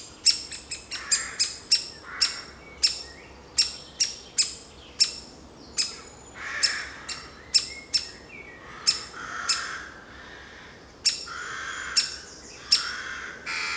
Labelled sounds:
Great Spotted Woodpecker (Dendrocopos major)